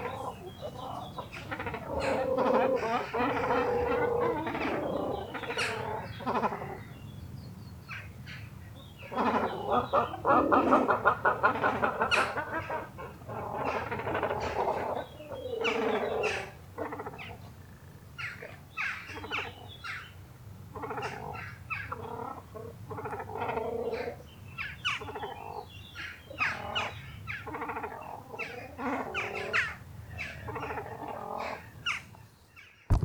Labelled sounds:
Great Cormorant (Phalacrocorax carbo)